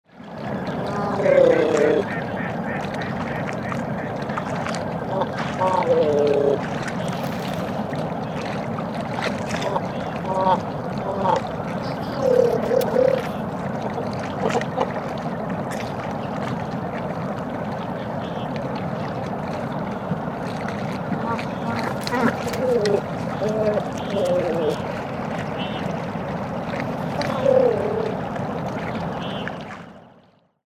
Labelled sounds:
Great Cormorant (Phalacrocorax carbo)
- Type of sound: call
- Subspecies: sinensis
- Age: adult
- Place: Gmina Serock (near Serock), Powiat legionowski, Mazowieckie, Poland
- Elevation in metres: 110
- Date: 2021-02-17 09:00